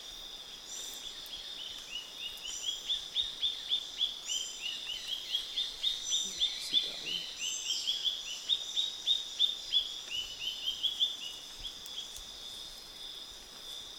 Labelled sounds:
Scaly-throated Leaftosser (Sclerurus guatemalensis)
- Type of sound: song
- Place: TCU Research Station, Costa Rica
- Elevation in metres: 650
- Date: 2011-05-19 05:30